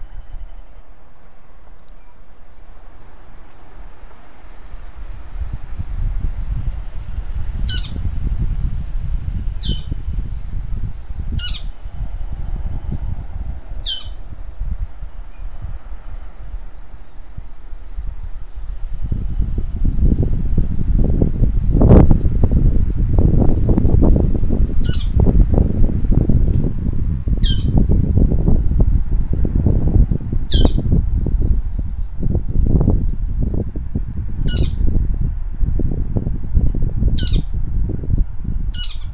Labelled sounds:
North Island Saddleback (Philesturnus rufusater)
- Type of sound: call